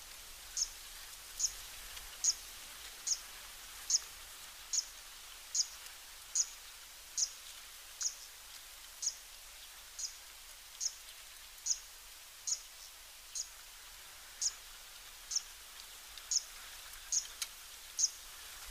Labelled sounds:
Zitting Cisticola (Cisticola juncidis)
- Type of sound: song